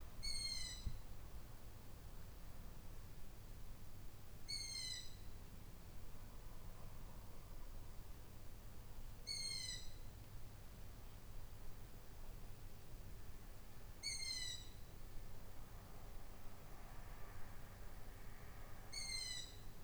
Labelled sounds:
Long-eared Owl (Asio otus)
- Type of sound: begging call
- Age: juvenile
- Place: Quinta da Vinagreira, Angra do Heroísmo, Açores, Portugal
- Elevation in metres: 130
- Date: 2023-07-22 00:13